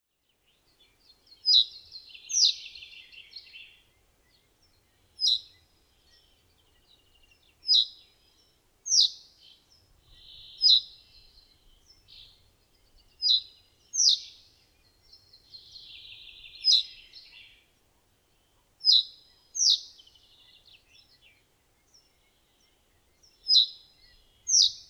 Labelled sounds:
Common Reed Bunting (Emberiza schoeniclus)
- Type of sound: song
- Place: Vithatten, Skellefteå, Västerbottens län, Sweden
- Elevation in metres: 320
- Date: 2019-05-21 19:00